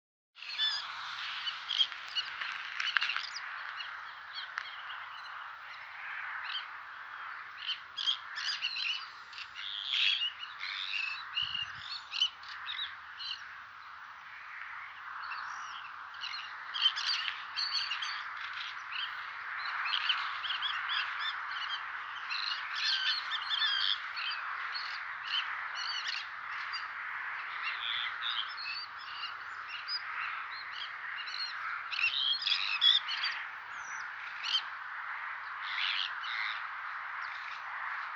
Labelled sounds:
Cabot's Tern (Thalasseus acuflavidus)
- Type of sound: flight call
- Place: Praia Linda, São Pedro da Aldeia, RJ, Brazil
- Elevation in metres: 0
- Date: 2019-12-12 12:02